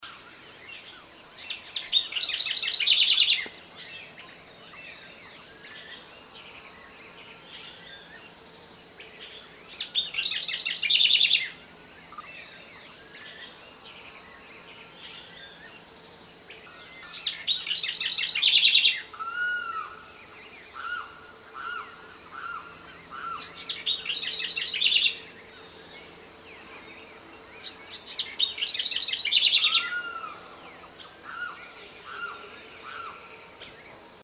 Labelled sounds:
House Wren (Troglodytes aedon)
- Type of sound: song
- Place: Estancia El cachape, Chaco, Argentina
- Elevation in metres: 60
- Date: 2015-12-01 08:30